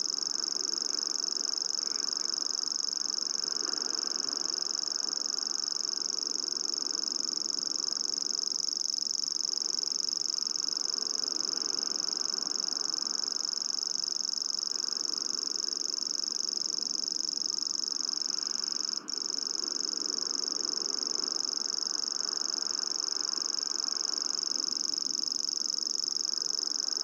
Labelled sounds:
Common Grasshopper Warbler (Locustella naevia)
- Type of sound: song